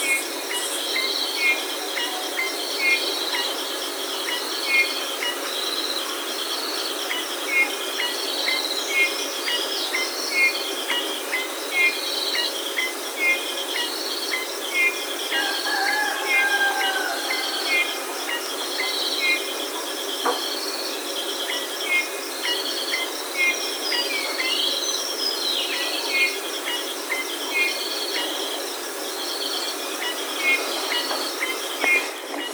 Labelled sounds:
Crested Drongo (Dicrurus forficatus)
- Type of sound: song